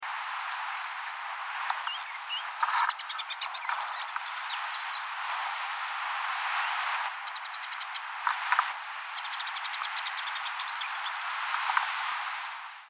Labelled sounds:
Beautiful Sunbird (Cinnyris pulchellus)
- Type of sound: call, song
- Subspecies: melanogastrus
- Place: Ewaso Kedong, Suswa area, Kenya
- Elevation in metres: 1600
- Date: 2016-11-03 16:30